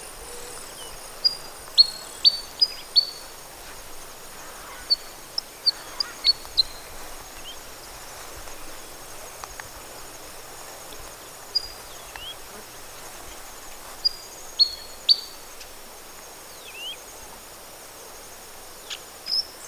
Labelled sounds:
Willie Wagtail (Rhipidura leucophrys)
- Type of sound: song